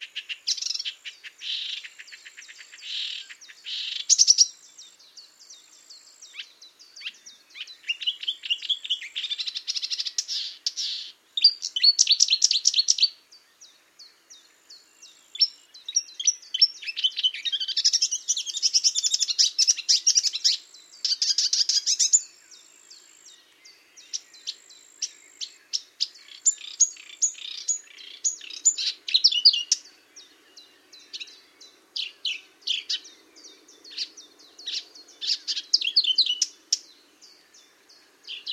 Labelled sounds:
Marsh Warbler (Acrocephalus palustris)
- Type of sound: song
- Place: Moirans, France
- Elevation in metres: 185
- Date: 2000-05-28